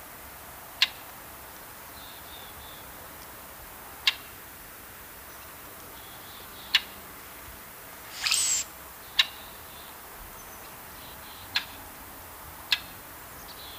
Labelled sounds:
Brewer's Blackbird (Euphagus cyanocephalus)